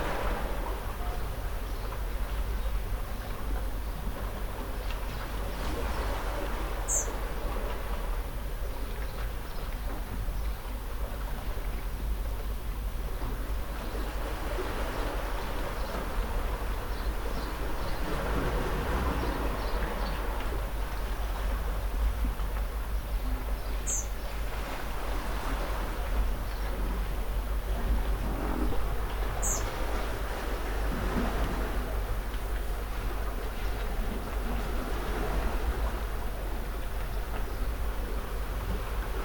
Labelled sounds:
Mediterranean Flycatcher (Muscicapa tyrrhenica)
- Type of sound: call